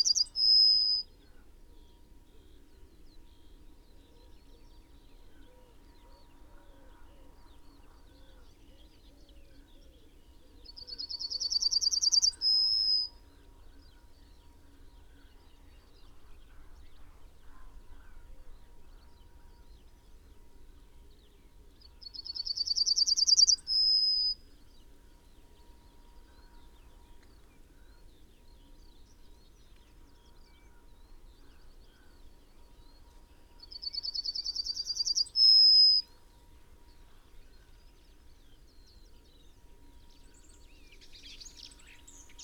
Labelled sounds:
Yellowhammer (Emberiza citrinella)
- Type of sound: song